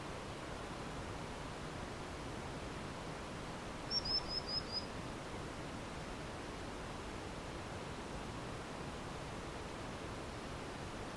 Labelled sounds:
Common Sandpiper (Actitis hypoleucos)
- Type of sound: call, nocturnal flight call
- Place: Wimborne Dorset, United Kingdom
- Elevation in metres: 20
- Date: 2021-08-09 01:00